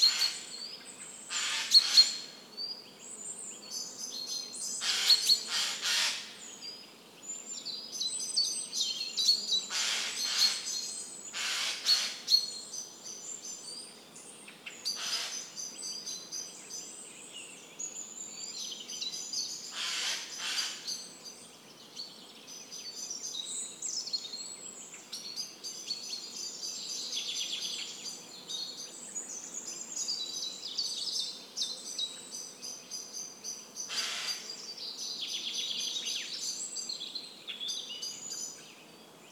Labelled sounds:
Eurasian Jay (Garrulus glandarius)
- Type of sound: alarm call